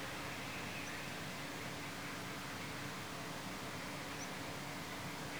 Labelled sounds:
Black Redstart (Phoenicurus ochruros)
- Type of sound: call, flight call, nocturnal flight call
- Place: Rochefort, Charente-Maritime, Nouvelle-Aquitaine, France
- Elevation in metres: 10
- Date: 2024-03-21 23:30
- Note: most likely a Black Redstart